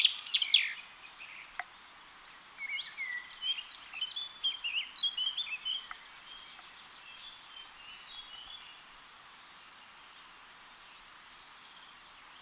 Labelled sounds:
Common Chaffinch (Fringilla coelebs)
- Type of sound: song